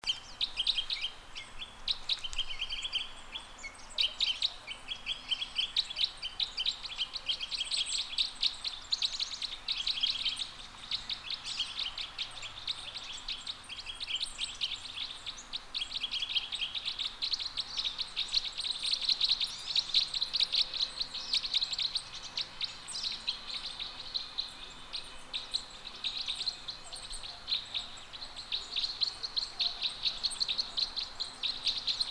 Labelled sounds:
Red Crossbill (Loxia curvirostra)
- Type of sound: call, flight call
- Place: Rocky Point Bird Observatory, Metchosin, Vancouver Island, BC, Canada
- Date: 2012-09-21 08:48